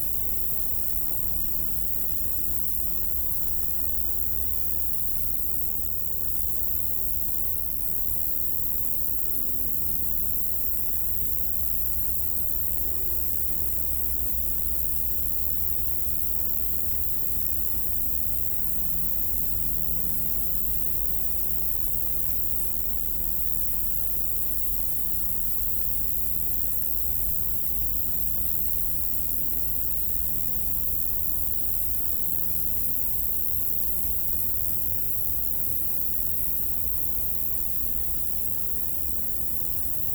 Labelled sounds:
Roesel’s Bush-cricket (Roeseliana roeselii)
- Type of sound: calling song